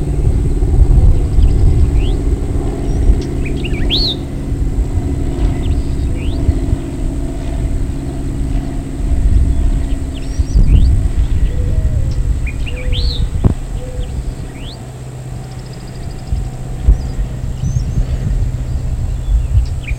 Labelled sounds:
White-eyed Vireo (Vireo griseus)
- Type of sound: song